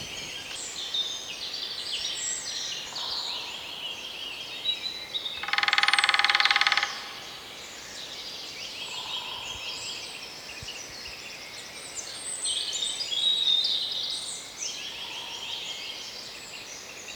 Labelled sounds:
Lesser Spotted Woodpecker (Dryobates minor)
- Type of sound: drumming
- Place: Enschede, Enschede, Overijssel, Netherlands
- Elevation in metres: 40
- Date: 2020-03-19 06:43